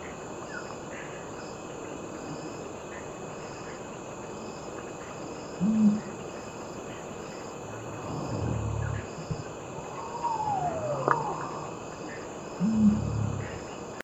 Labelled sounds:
Pel's Fishing Owl (Scotopelia peli)
- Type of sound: song